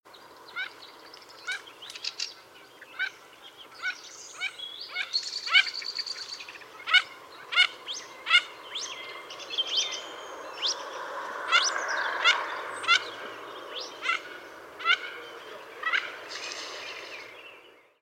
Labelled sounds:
Mandarin Duck (Aix galericulata)
- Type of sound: flight call
- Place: Diest, Vlaams-Brabant, Vlaanderen, Belgium
- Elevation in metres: 20
- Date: 2021-03-23 20:25
- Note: Couple flying overhead